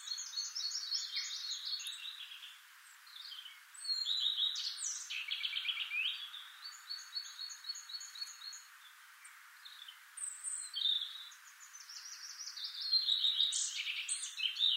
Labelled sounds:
Common Redstart (Phoenicurus phoenicurus)
- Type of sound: song